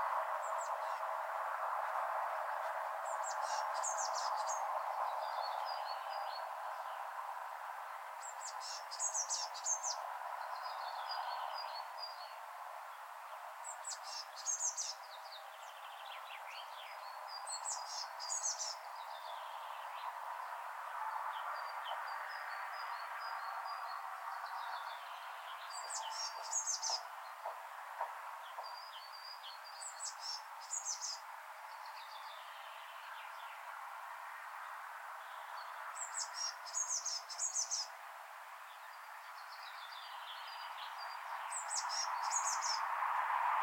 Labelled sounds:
Eurasian Blue Tit (Cyanistes caeruleus)